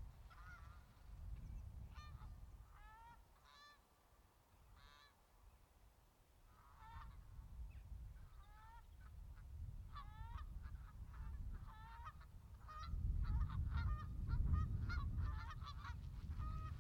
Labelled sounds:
Canada Goose (Branta canadensis)
- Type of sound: call